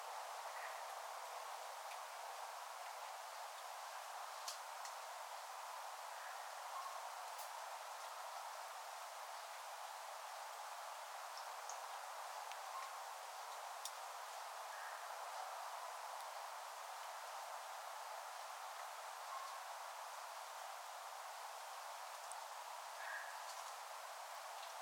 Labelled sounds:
Black-crowned Night Heron (Nycticorax nycticorax)
- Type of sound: flight call
- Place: tuin Guus, Laplacestraat Amsterdam, Netherlands
- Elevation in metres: 0
- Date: 2019-06-16 03:42
- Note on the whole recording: Bird passing by. Night Herons are breeding in Artis Zoo, some kilometers away ... Recorded in an urban garden in Amsterdam-Watergraafsmeer (east part of the city), surrounded by houses of 10 meters high. The garden itself is at 5 meter below sea level ... NB notice the strange sound at 34 seconds